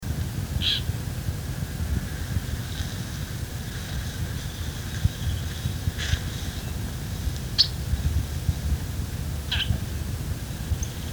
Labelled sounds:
Variable Oriole (Icterus pyrrhopterus)
- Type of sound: call
- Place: Los Conquistadores, Federación, Entre Ríos, Argentina
- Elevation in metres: 70
- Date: 2004-12-04 15:00